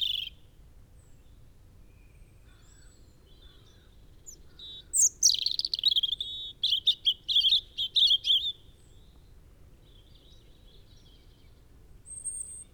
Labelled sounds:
European Robin (Erithacus rubecula)
- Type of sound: song